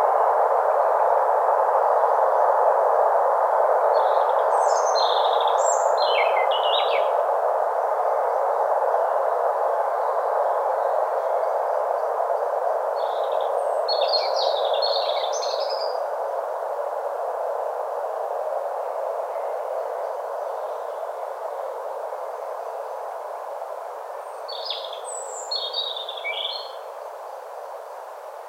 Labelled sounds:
European Robin (Erithacus rubecula)
- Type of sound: song